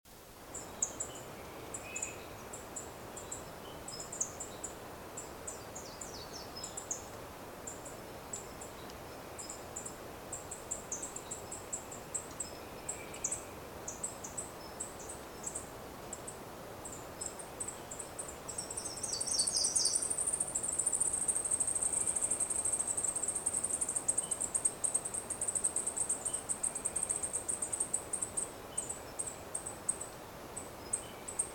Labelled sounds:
Common Bush Tanager (Chlorospingus flavopectus)
- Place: Vereda Carrizal, Sisavita, Colombia
- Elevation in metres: 2150
- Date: 2002-03-03